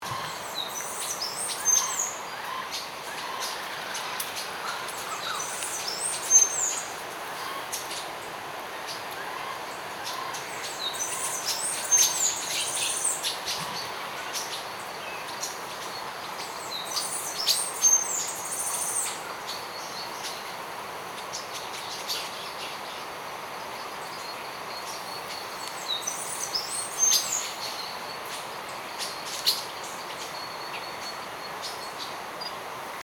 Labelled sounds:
Palmchat (Dulus dominicus)
- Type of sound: call
- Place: Paraiso Caño Hondo, Hato Mayor, Dominican Republic
- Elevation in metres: 20
- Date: 2022-02-04 08:00